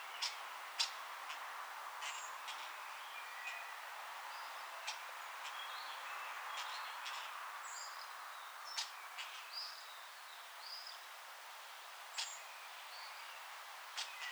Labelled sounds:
Common Starling (Sturnus vulgaris)
- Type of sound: call